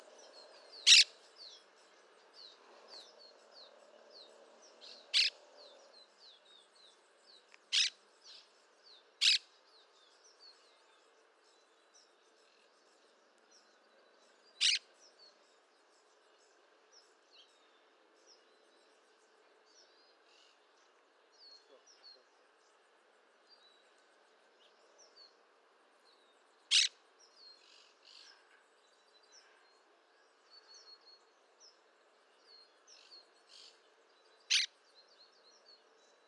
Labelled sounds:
Monk Parakeet (Myiopsitta monachus)
- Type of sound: call
- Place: Iztapalapa (near Ciudad de México), Ciudad de México, Mexico
- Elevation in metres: 2200
- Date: 2022-10-10 10:17